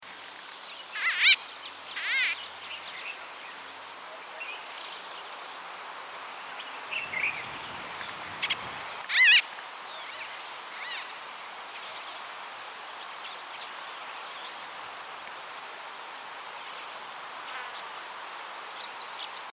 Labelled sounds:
White-fronted Bee-eater (Merops bullockoides)
- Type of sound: call
- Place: PDs Patch, W of Arusha, Arusha Region, Tanzania
- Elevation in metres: 1400
- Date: 2017-11-07 12:37